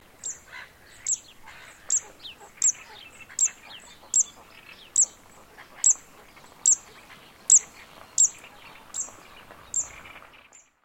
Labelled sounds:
Zitting Cisticola (Cisticola juncidis)
- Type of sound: Flight song
- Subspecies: cisticola
- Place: Mauguio, Hérault, Occitanie, France
- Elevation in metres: 0
- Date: 2019-04-17 17:00